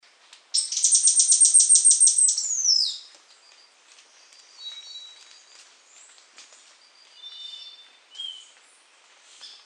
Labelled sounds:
Pacific Tuftedcheek (Pseudocolaptes johnsoni)
- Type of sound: song
- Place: Mashpi Road, Pichincha, Ecuador
- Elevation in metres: 1300
- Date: 2010-06-06 07:03
- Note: Pacific Tuftedcheek. It vocalized unexpectedly while I was trying to record something else, so it was distorted. I corrected as best I could with a carefully designed filter